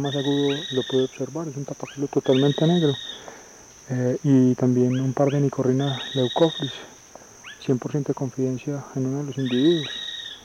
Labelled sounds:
Spillmann's Tapaculo (Scytalopus spillmanni)
- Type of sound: song